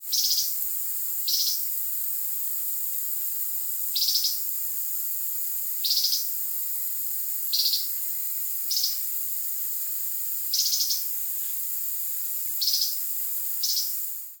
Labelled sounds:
Black-browed Fulvetta (Alcippe grotei)
- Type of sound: call
- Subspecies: grotei
- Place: Bach Ma National Park, Vietnam
- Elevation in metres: 1000
- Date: 2022-06-03 13:30